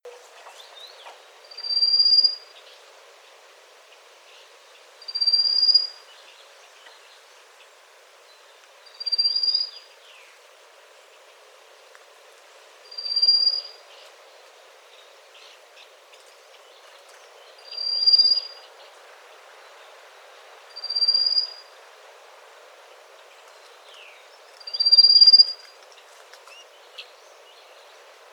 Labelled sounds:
Rufous-faced Warbler (Abroscopus albogularis)
- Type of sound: song
- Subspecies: fulvifacies
- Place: Daxueshan Forest Recreation Area, Taiwan
- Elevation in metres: 2200
- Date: 2004-05-12 09:30
- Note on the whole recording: Evergreen broadleaf forest with shrub understorey. 500Hz high pass filter applied